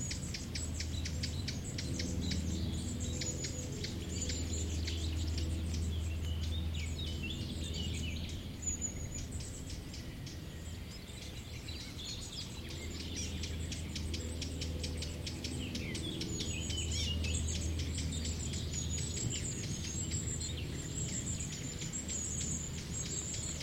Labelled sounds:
Long-tailed Tit (Aegithalos caudatus)